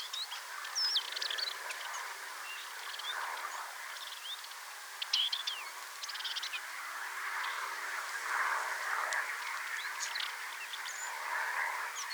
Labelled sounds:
Dartford Warbler (Curruca undata)